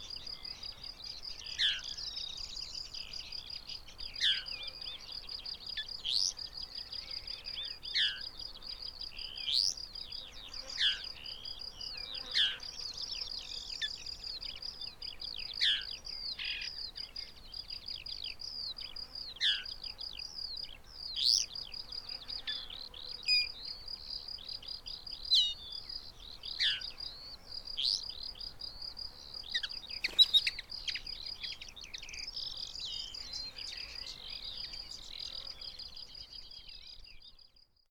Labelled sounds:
Common Linnet (Linaria cannabina)
- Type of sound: song